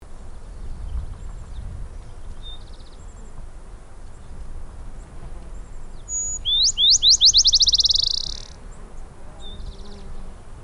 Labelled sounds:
Black-chinned Sparrow (Spizella atrogularis)
- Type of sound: song
- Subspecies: cana
- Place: Los Padres National Forest (near Greenfield), Monterey, California, United States
- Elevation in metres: 1400
- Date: 2013-06-01 09:00